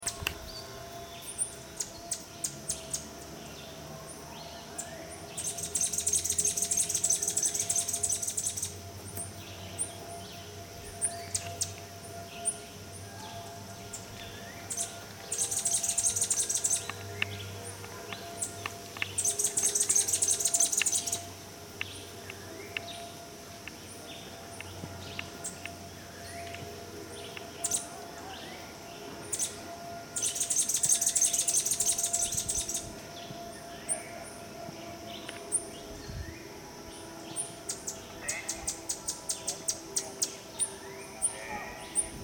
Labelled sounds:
Stripe-headed Sparrow (Peucaea ruficauda)
- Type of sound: song
- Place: Planes de Renderos, Panchimalco, San Salvador, El Salvador
- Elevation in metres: 1000
- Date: 2014-05-25 09:30